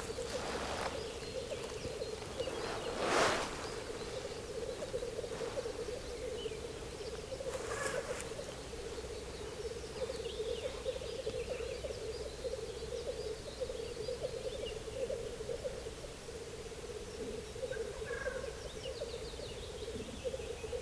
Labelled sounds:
Black Grouse (Lyrurus tetrix)
- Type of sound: song